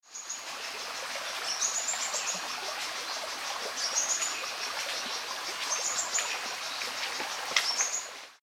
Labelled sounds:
Van Hasselt's Sunbird (Leptocoma brasiliana)
- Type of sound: song
- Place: Dosdewa Forest Trail, Karimganj, Assam, India
- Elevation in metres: 80
- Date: 2018-12-29 12:30